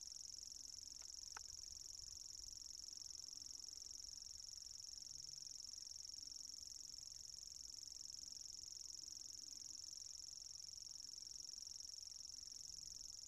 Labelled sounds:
Common Grasshopper Warbler (Locustella naevia)
- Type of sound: song